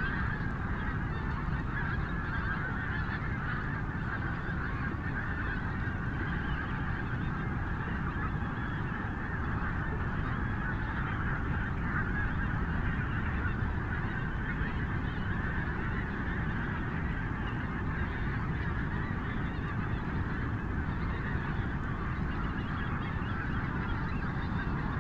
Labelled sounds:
Pink-footed Goose (Anser brachyrhynchus)